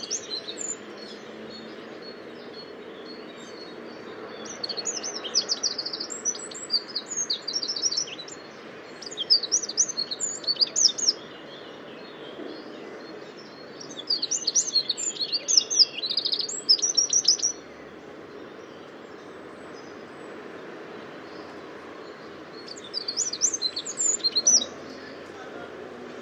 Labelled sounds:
Eurasian Wren (Troglodytes troglodytes)
- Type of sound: song